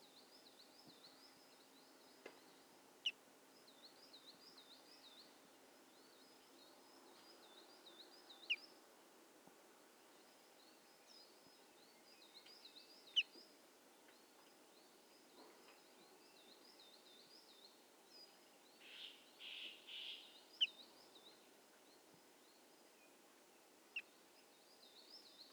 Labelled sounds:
Common Chaffinch (Fringilla coelebs)